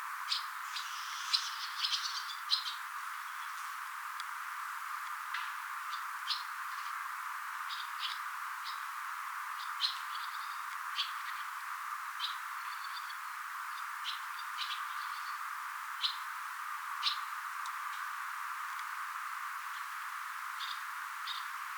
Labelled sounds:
Barn Swallow (Hirundo rustica)
- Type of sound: call